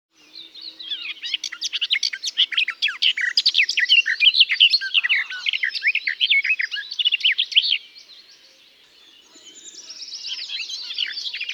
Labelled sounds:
Garden Warbler (Sylvia borin)
- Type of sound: Song
- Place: Ryholm, Västergötland, Sweden
- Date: 2010-05-22 06:14